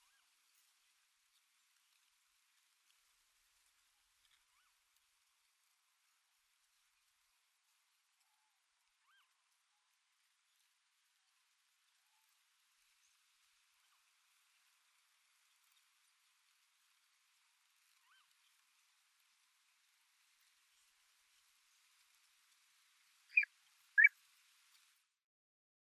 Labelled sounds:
Greater Spotted Eagle (Clanga clanga)